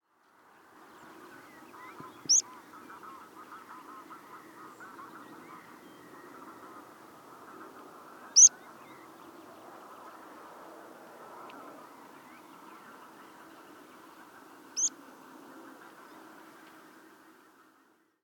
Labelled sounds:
European Rock Pipit (Anthus petrosus)
- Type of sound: call, flight call
- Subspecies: littoralis
- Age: adult
- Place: Angarnsjöängen, Vallentuna Municipality, Stockholms län, Sweden
- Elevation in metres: 10
- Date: 2022-03-27 08:00
- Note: Passage birds at inland site